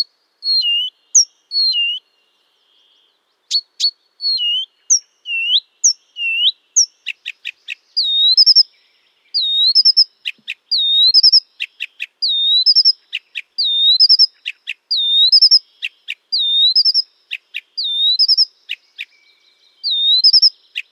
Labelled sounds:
Blyth's Reed Warbler (Acrocephalus dumetorum)
- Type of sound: song